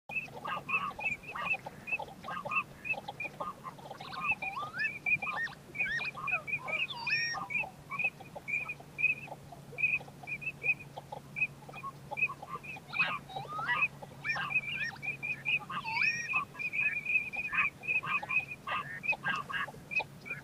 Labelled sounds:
Eurasian Teal (Anas crecca)
- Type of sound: flight call
- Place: Oder-Spree (near Storkow (Mark)), Brandenburg, Germany
- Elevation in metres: 30
- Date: 2016-03-28 05:20
- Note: Northern Shoveler, Northern Lapwing, Greylag Goose ... flight call ???